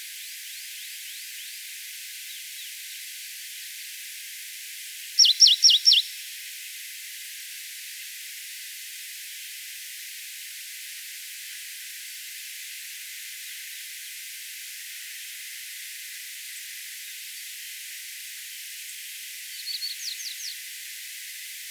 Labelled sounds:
Dusky Warbler (Phylloscopus fuscatus)
- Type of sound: song